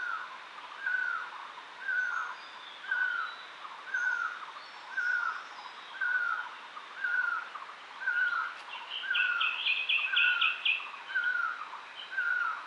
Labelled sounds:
Great Barbet (Psilopogon virens)
- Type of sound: song